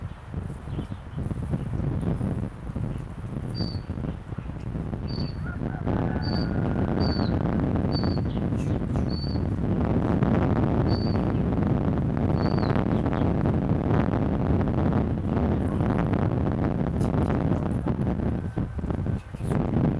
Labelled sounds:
Siberian Rubythroat (Calliope calliope)
- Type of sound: call
- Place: Chi-lin Hill, Kinmen County, Taiwan
- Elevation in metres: 70
- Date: 2017-12-25 08:00
- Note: A short version of the whistling call